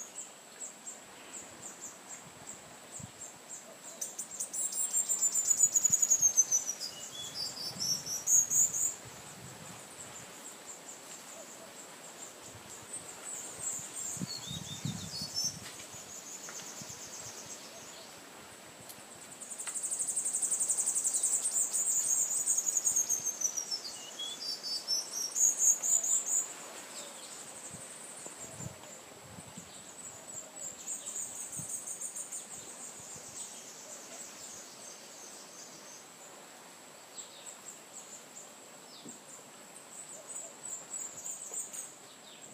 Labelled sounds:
Cuban Bullfinch (Melopyrrha nigra)
- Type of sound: song